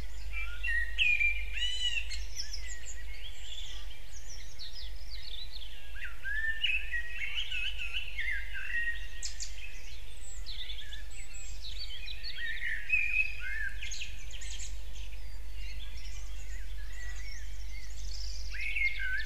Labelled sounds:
Common Blackbird (Turdus merula)
- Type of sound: song